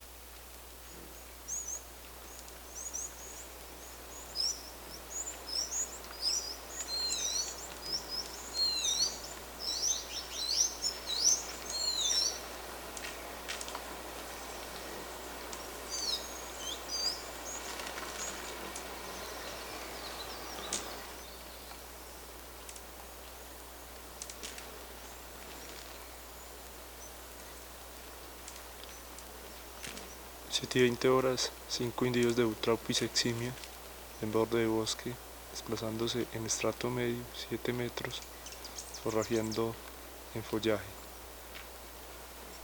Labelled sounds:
Black-chested Mountain Tanager (Cnemathraupis eximia)
- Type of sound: call, song
- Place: Finca el Vergel, Vereda Toche, limite entre Cajamarca y Salento entre Quindio y Tolima, Colombia
- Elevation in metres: 3500
- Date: 2008-05-04 06:30
- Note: Ref OHM025B 0546. Dos individuos en dosel. 20m del Mic. Vocalización Natural. Camino hacia la Primavera. Grabaciones realizadas en compañía de Diego Duque Montoya